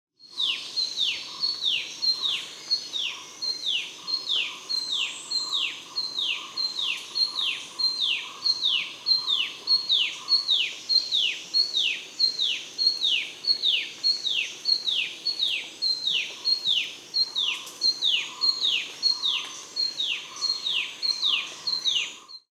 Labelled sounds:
Buff-breasted Babbler (Pellorneum tickelli)
- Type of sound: song
- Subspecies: tickelli
- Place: Fraser's Hill, Pahang, Malaysia
- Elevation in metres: 1200
- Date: 2019-09-15 10:00